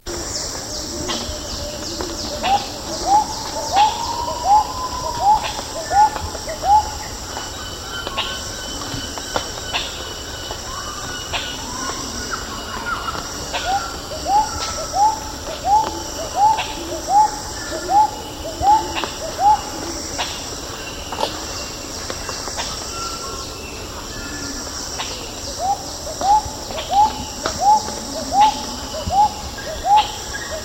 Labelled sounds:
Amboyna Cuckoo-Dove (Macropygia amboinensis)
- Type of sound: song
- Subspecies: kerstingi
- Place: Waropen Atas, Papua, Indonesia
- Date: 2007-05-04 06:54